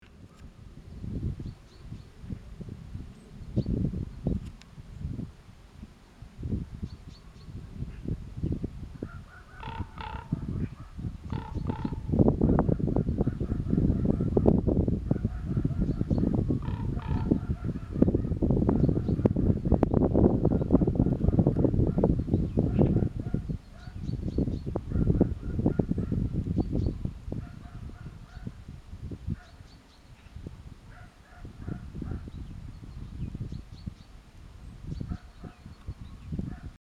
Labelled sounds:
Northern Raven (Corvus corax)
- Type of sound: song
- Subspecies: corax
- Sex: male
- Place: Toky, Pidvolochys'kyi district, Ternopil's'ka oblast, Ukraine
- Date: 2018-03-26 13:58